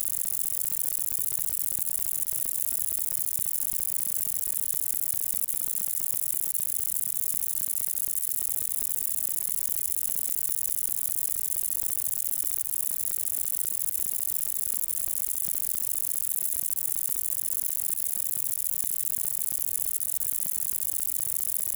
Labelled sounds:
Long-winged Conehead (Conocephalus fuscus)